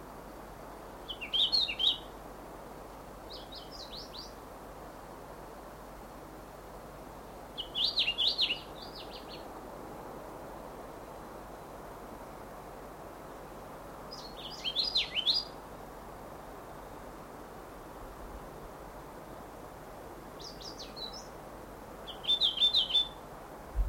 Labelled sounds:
Bianchi's Warbler (Phylloscopus valentini)
- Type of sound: song